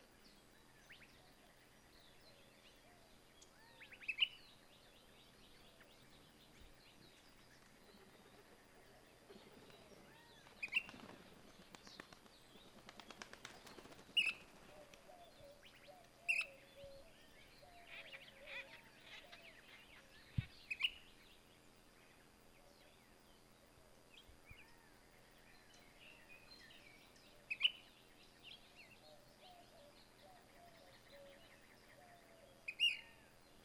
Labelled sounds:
Ash-throated Flycatcher (Myiarchus cinerascens)
- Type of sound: call